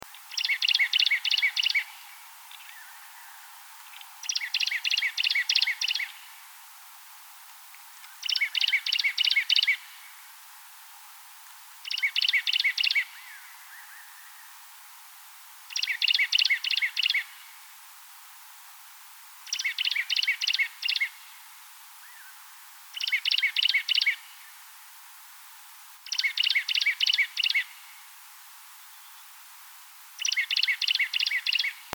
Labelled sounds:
Juniper Titmouse (Baeolophus ridgwayi)
- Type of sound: song
- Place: Dinosaur National Monument, Colorado, United States
- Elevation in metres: 1800
- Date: 2007-03-31 11:15
- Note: same bird as XC 15220, 15221, and 15222; these different song types were given from different points on the bird's territory